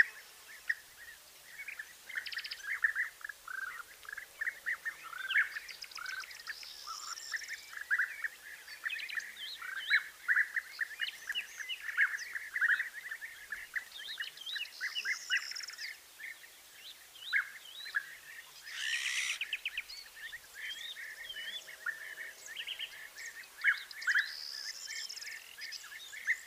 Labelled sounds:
European Bee-eater (Merops apiaster)